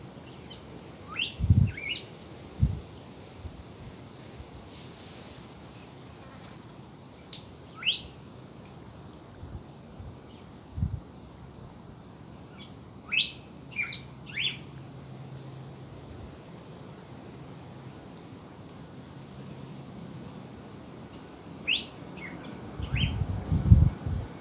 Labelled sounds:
White-breasted Whistler (Pachycephala lanioides)
- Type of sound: call
- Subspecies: fretorum
- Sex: female
- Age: adult
- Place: Coconut Grove, City of Darwin, Northern Territory, Australia
- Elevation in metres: 10
- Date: 2023-09-02 14:24
- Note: calls from bird in mangroves on seaward margin adjacent to mudflat at low tide